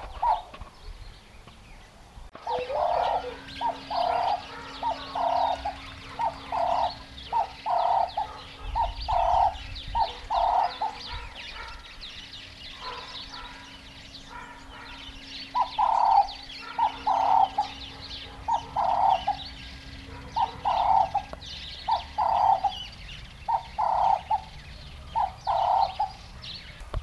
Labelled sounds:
Ring-necked Dove (Streptopelia capicola)
- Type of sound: call